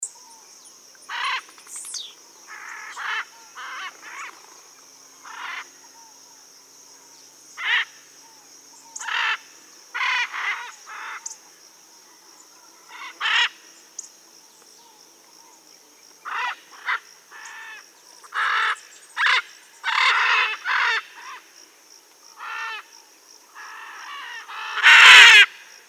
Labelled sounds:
Blue-and-yellow Macaw (Ara ararauna)
- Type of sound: flight call
- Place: Guaraí, Tocantins, Brazil
- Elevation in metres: 260
- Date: 2002-02-05 07:30